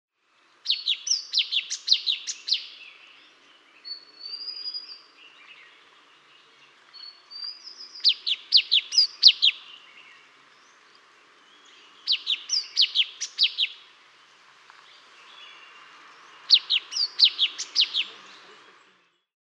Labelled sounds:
Golden-fronted Leafbird (Chloropsis aurifrons)
- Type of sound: song
- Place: Mohan area, Corbett NP buffer zone, Uttarakhand, India
- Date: 2019-04-09 10:00